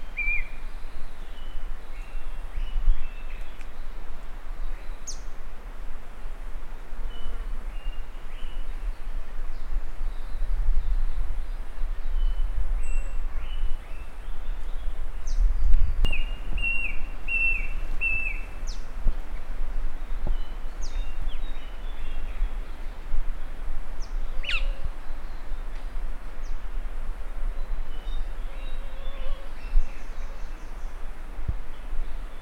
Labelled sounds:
Brush Cuckoo (Cacomantis variolosus)
- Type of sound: song